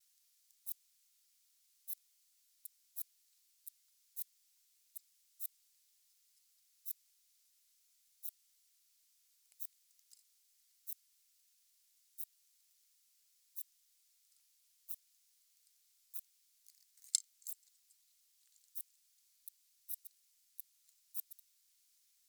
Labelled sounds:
Sickle-bearing Bush-cricket (Phaneroptera falcata)